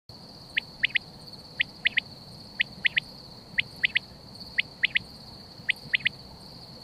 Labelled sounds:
Common Quail (Coturnix coturnix)
- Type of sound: song
- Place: Dahme-Spreewald (near Heidesee), Brandenburg, Germany
- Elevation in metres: 30
- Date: 2016-05-21 03:30